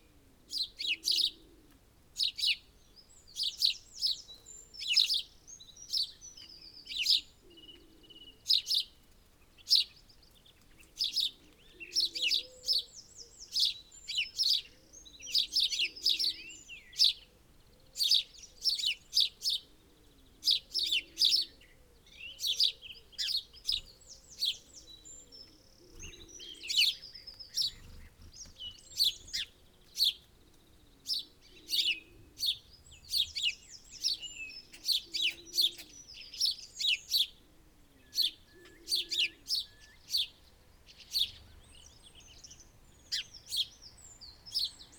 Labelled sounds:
House Sparrow (Passer domesticus)
- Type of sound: call